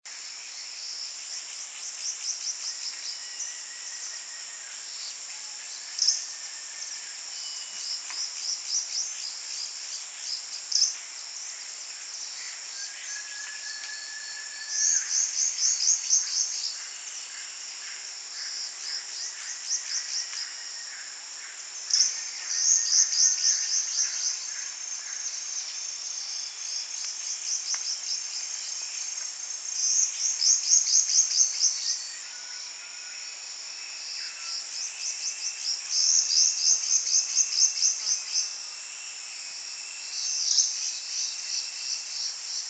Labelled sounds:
White-eyed Stipplethroat (Epinecrophylla leucophthalma)
- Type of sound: call
- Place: Igarapé Chandless-chá, Parque Estadual Chandless, Manuel Urbano, Acre, Brazil
- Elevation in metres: 200
- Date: 2008-02-22 9:45
- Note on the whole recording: DCB 608-3, during agonistic encounter